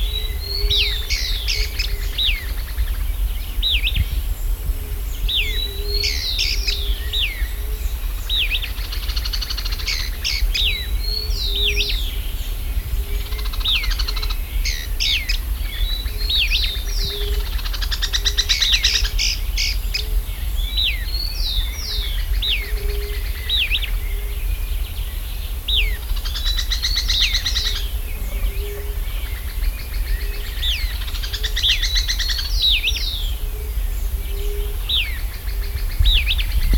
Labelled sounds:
Euler's Flycatcher (Lathrotriccus euleri)
- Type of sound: dawn song